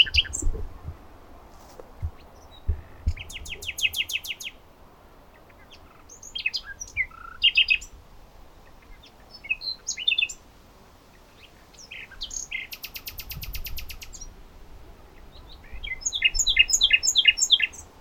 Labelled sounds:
Common Nightingale (Luscinia megarhynchos)
- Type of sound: song